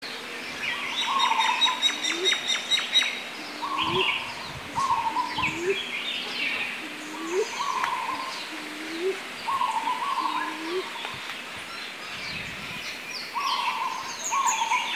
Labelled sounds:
Malagasy Turtle Dove (Nesoenas picturatus)
- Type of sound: song
- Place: Curepipe, Plaines Wilhems, Mauritius
- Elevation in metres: 600
- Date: 2014-11-18 09:30